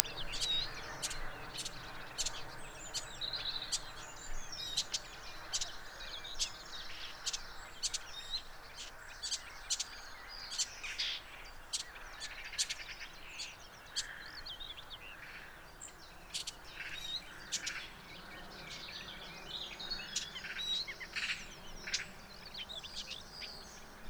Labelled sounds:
Common Whitethroat (Curruca communis)
- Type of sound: begging call
- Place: Welwyn Hatfield (near Hatfield), Hertfordshire, England, United Kingdom
- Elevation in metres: 80
- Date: 2022-06-20 07:15